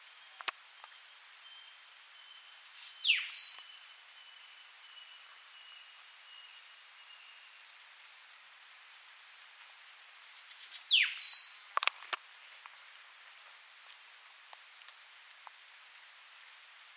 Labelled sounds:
White-bellied Thicket Fantail (Rhipidura leucothorax)
- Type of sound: song
- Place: Boys Town Road, Kiunga, Western Province, Papua New Guinea
- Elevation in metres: 50
- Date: 2019-09-08 10:30